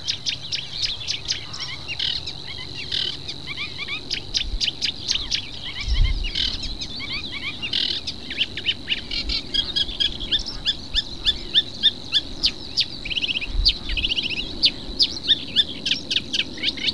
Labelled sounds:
Eurasian Reed Warbler (Acrocephalus scirpaceus)
- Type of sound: song